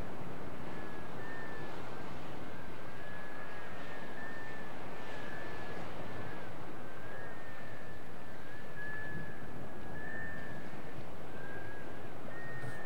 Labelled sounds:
Black Scoter (Melanitta americana)
- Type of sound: song